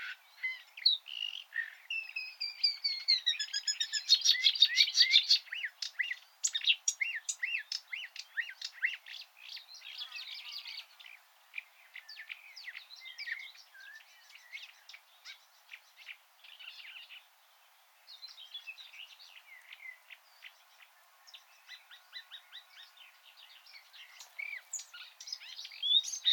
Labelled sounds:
Marsh Warbler (Acrocephalus palustris)
- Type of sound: song